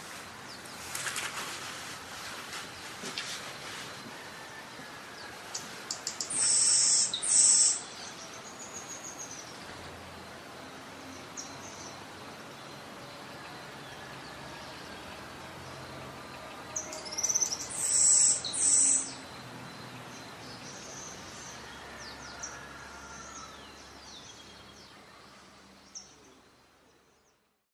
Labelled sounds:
Yellow-browed Sparrow (Ammodramus aurifrons)
- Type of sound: song